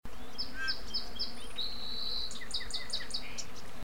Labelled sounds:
Song Sparrow (Melospiza melodia)
- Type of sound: song
- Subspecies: rivularis
- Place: Rio La Purisima above San Isidro, Baja Sur, Mexico
- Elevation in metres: 100
- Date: 2007-03-16 08:30